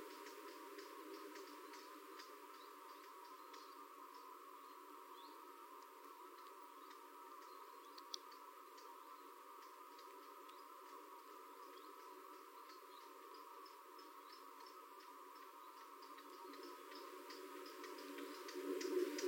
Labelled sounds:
Eurasian Blackcap (Sylvia atricapilla)